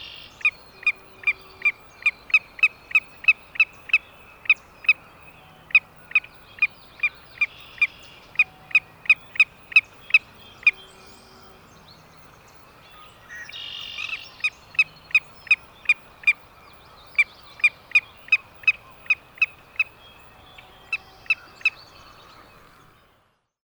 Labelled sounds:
Willet (Tringa semipalmata)
- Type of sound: call